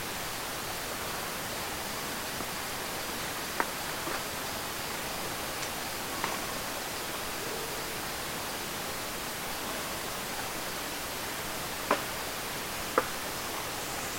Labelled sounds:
African Wood Owl (Strix woodfordii)
- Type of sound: call